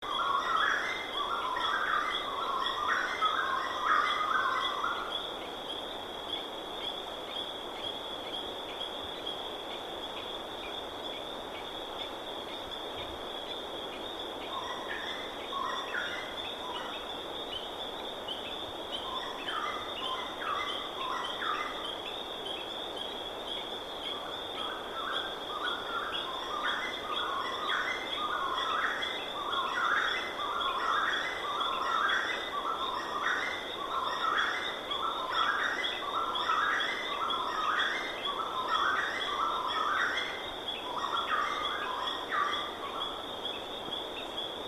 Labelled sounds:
Chestnut Wood Quail (Odontophorus hyperythrus)
- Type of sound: call, song
- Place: La Suiza (SFF Otun/Quimbaya), corregimiento La Florida, Pereira, Risaralda, Colombia
- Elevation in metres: 1900
- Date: 2010-01-29 10:00
- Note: response to playback. sounds like two birds calling